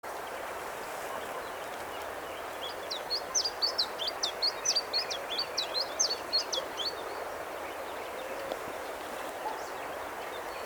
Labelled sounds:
Common Chiffchaff (Phylloscopus collybita)
- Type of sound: song
- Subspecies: tristis
- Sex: male
- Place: Temirlan, Ordabasy District, South Kazakhstan, Kazakhstan
- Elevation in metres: 280
- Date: 2014-05-15 06:00